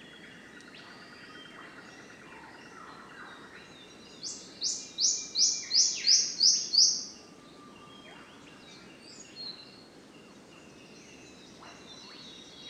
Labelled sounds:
Rufous Scrubbird (Atrichornis rufescens)